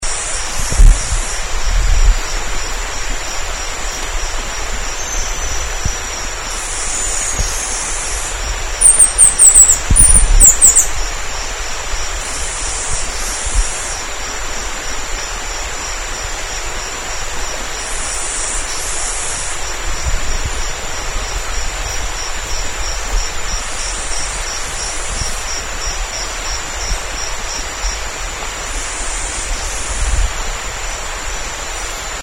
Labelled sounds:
Band-tailed Barbthroat (Threnetes ruckeri)
- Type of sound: song
- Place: Rio Claro, Doradal, Antioquia, Colombia
- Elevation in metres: 1500
- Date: 2009-07-04 09:00